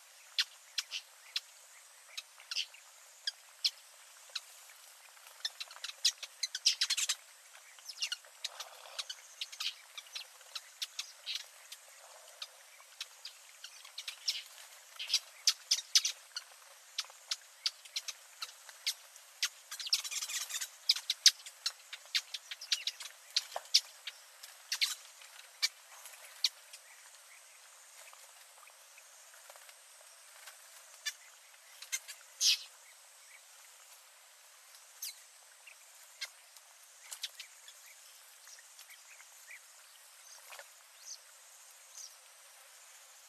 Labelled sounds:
Black-headed Weaver (Ploceus melanocephalus)